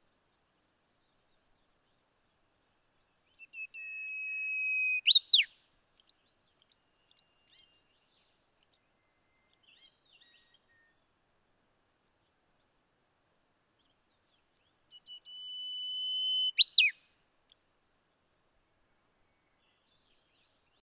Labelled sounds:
Brown-flanked Bush Warbler (Horornis fortipes)
- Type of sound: song